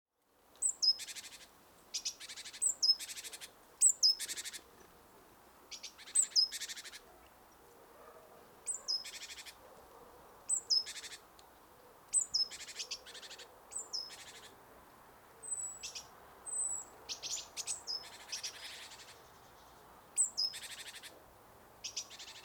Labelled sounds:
Great Tit (Parus major)
- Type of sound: alarm call
- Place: Les Cabannes, Tarn, Occitanie, France
- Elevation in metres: 200
- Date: 2023-02-25 10:15